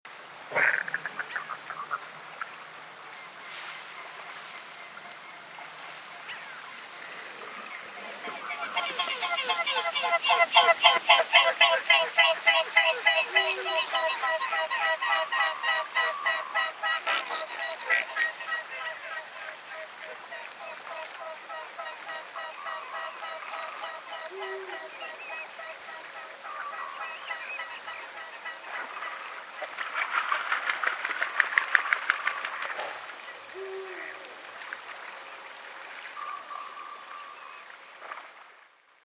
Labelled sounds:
Mute Swan (Cygnus olor)
- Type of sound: flight call, wing beat
- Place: Lechstau Sperber (near Hohenfurch), Oberbayern, Bayern, Germany
- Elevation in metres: 650
- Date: 2014-02-12 17:51
- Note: six Mute Swans flying by